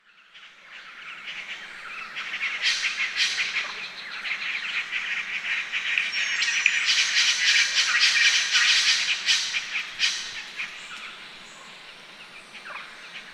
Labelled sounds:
Spangled Drongo (Dicrurus bracteatus)
- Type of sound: call, song
- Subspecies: bracteatus
- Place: Rocky Creek Dam, Dunoon, New South Wales, Australia
- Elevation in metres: 190
- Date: 2015-10-17 08:00